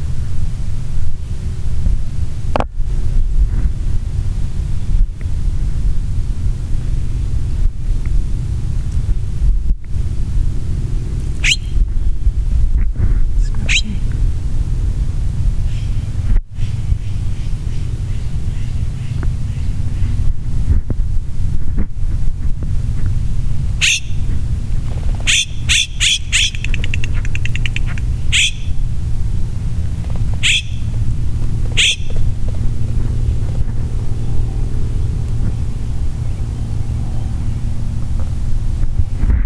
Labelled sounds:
Florida Scrub Jay (Aphelocoma coerulescens)
- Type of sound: call